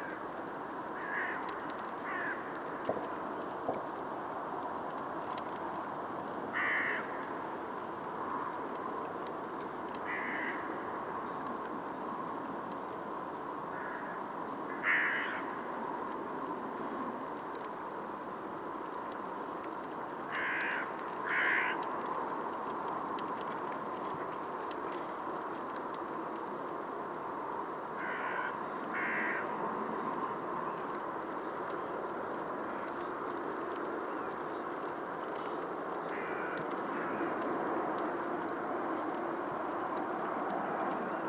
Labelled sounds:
Hooded Crow (Corvus cornix)
- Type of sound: call